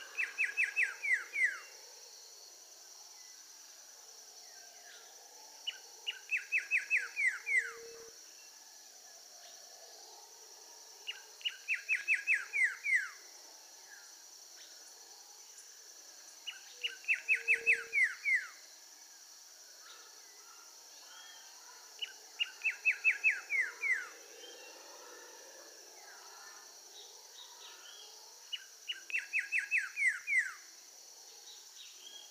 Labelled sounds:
Blue-grey Saltator (Saltator coerulescens)